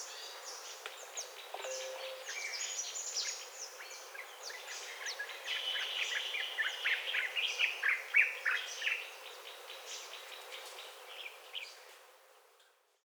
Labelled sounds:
Yellow-whiskered Greenbul (Eurillas latirostris)
- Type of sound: song